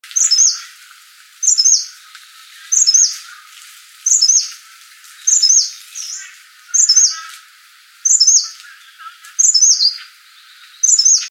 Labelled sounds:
Davison's Leaf Warbler (Phylloscopus intensior)
- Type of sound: call
- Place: Tambon Tha Sala, Amphoe Phu Ruea, Chang Wat Loei, Thailand
- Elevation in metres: 1500
- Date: 2017-02-07 14:00
- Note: Thought it is davison's leaf warbler